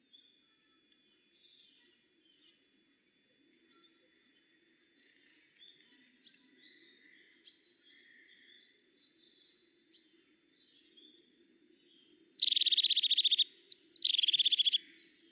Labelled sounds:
European Crested Tit (Lophophanes cristatus)
- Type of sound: song